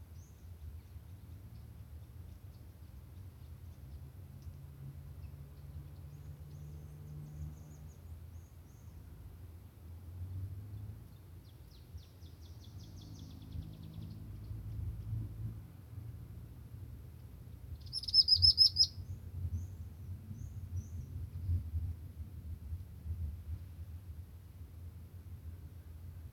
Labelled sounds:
White-browed Spinetail (Hellmayrea gularis)
- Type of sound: song